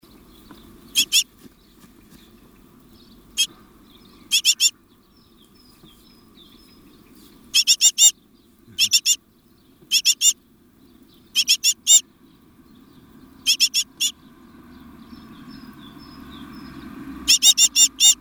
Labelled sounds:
Great Tit (Parus major)
- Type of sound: begging call
- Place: Palazzolo sull'Oglio, Provincia di Brescia, Lombardia, Italy
- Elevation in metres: 180
- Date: 2016-05-27 14:27
- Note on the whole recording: Great Tit juv in the nest box